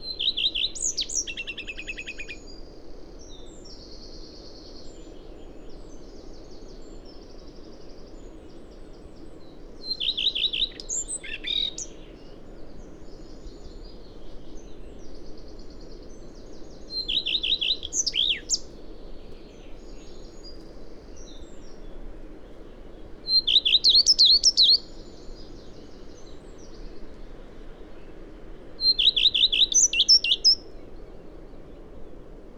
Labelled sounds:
Common Redstart (Phoenicurus phoenicurus)
- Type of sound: song